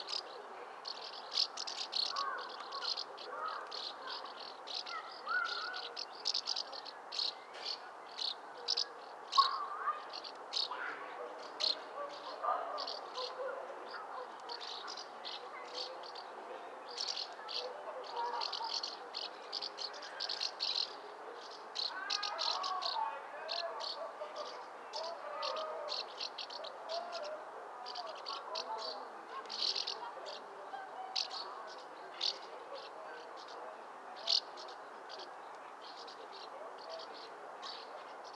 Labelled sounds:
Common House Martin (Delichon urbicum)
- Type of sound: flight call